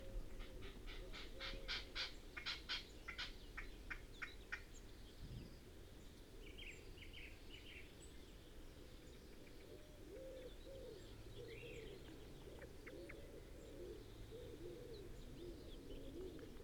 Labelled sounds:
Red-legged Partridge (Alectoris rufa)
- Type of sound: call
- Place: Ryedale District (near Helperthorpe), North Yorkshire, England, United Kingdom
- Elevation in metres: 80
- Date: 2014-05-29 06:02
- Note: Red-legged partridge call ... not filtered ... parabolic